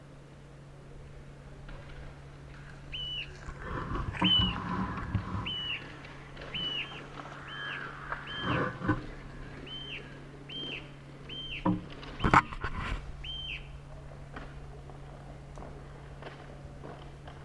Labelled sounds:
Tschudi's Nightjar (Systellura decussata)
- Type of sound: song
- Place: Aeropuerto Internacional Chacalluta, Arica, Región de Arica y Parinacota, Chile
- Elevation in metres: 60
- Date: 2016-12-03 22:30